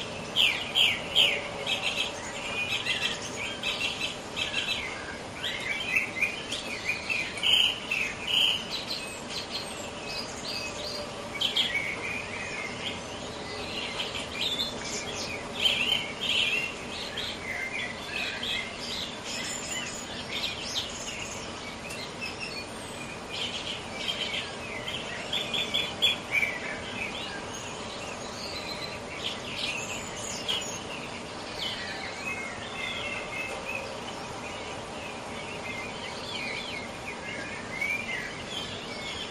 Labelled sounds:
Song Thrush (Turdus philomelos)
- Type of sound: song